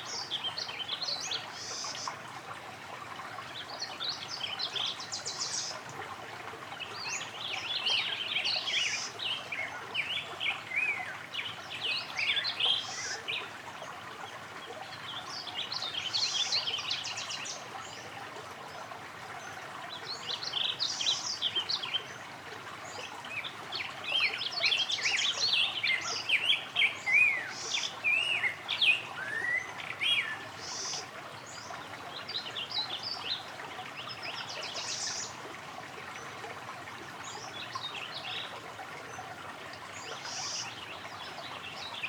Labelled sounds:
Black-headed Grosbeak (Pheucticus melanocephalus)
- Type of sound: song